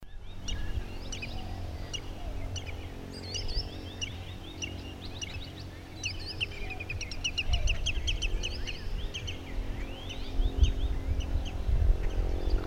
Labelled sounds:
Lesser Yellowlegs (Tringa flavipes)
- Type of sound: alarm call, flight call
- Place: Zamorano Univ. campus, Acuaculture section, San Antonio de Oriente, Francisco Morazan, Honduras
- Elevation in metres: 750
- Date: 2015-05-01 08:00